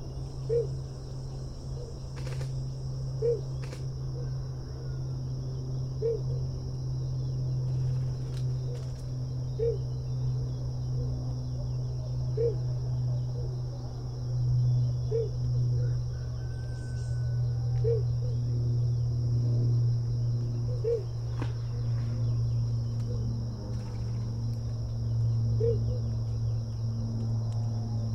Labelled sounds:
Russet-crowned Motmot (Momotus mexicanus)
- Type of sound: song